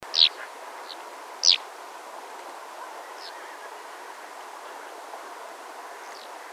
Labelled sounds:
Oriental Skylark (Alauda gulgula)
- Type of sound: call
- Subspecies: vernayi
- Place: Ura Bod, Bumthang, Bhutan
- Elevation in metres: 3200
- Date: 2019-11-12 09:17